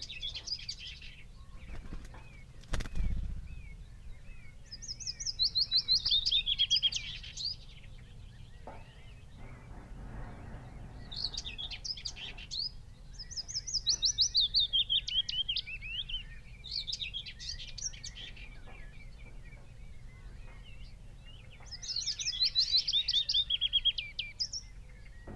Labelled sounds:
Willow Warbler (Phylloscopus trochilus)
- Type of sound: song